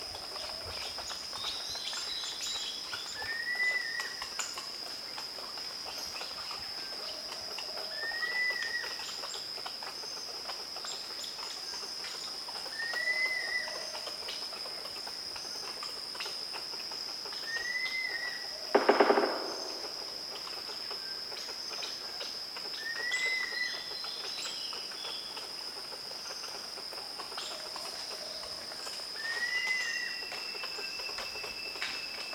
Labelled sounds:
Rufous-tailed Flatbill (Ramphotrigon ruficauda)
- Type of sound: call
- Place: Sistemas de Trilhas do PPBio, Parque Nacional do Viruá, Caracaraí, Roraima, Brazil
- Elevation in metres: 80
- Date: 2018-03-09 08:00